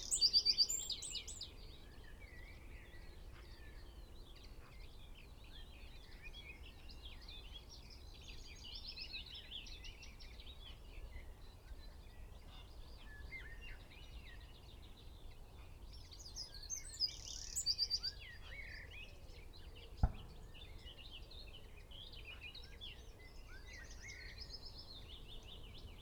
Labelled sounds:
Willow Warbler (Phylloscopus trochilus)
- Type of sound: song